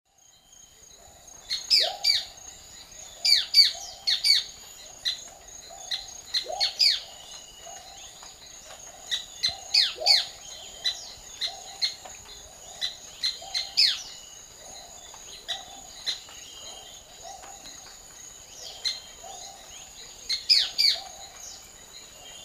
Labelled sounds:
Grey-capped Flycatcher (Myiozetetes granadensis)
- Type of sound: song
- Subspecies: obscurior
- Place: Loreto: between Iquitos and mouth of Río Napo, Peru
- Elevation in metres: 100